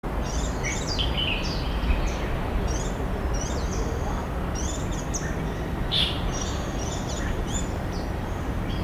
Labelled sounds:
Swinhoe's White-eye (Zosterops simplex)
- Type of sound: alarm call, mobbing
- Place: Hong Kong, China
- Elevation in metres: 200
- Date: 2021-03-07 14:30